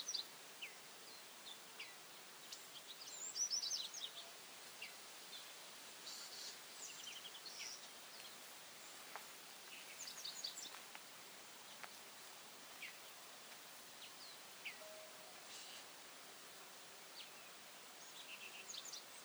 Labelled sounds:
Bewick's Wren (Thryomanes bewickii)